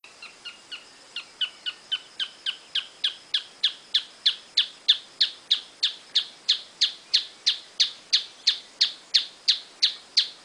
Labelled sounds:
Planalto Tapaculo (Scytalopus pachecoi)
- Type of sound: song
- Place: Cambará do Sul, Rio Grande do Sul, Brazil
- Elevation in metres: 950
- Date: 2011-11-28 09:14